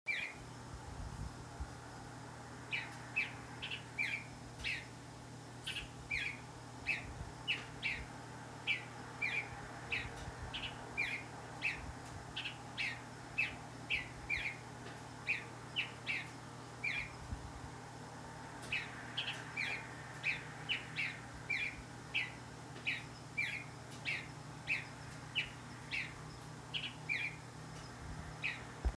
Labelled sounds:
Western Bluebird (Sialia mexicana)
- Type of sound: song
- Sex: male
- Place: Rancho Santa Margarita, Orange County, California, United States
- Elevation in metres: 320
- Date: 2016-06-15 05:30
- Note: Bird singing while perched on a six-foot tall fence in my backyard. Nesting in a box in my backyard, female presumably on the eggs. Male's morning routine of perching on our fence and singing his head off. Bird recorded by opening the window slightly and placing my phone on the ledge to record the bird (located approximately 10-12 feet away). No playback used. No alterations of any kind